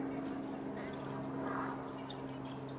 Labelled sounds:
Tufted Titmouse (Baeolophus bicolor)
- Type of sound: call
- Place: New York, New York County, New York, United States
- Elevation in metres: 20
- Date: 2018-12-09 16:00